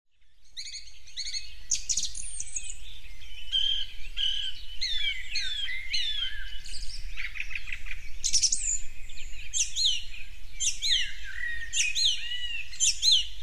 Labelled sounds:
Song Thrush (Turdus philomelos)
- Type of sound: song
- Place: Laskowiec, Podlaskie Voivodeship, Poland
- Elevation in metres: 100
- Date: 2022-04-23 19:30
- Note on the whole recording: Recorded with Wildlife Acoustics Song Meter SM4